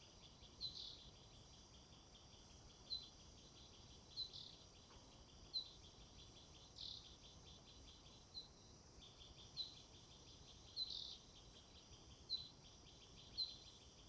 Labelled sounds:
Little Pied Flycatcher (Ficedula westermanni)
- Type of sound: song